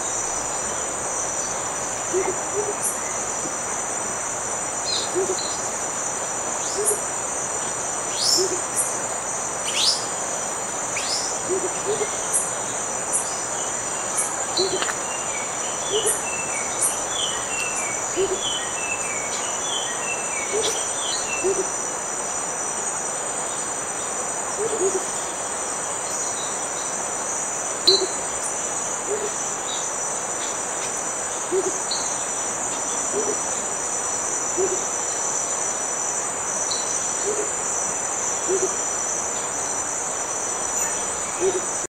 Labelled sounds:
Rufous Motmot (Baryphthengus martii)
- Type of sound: song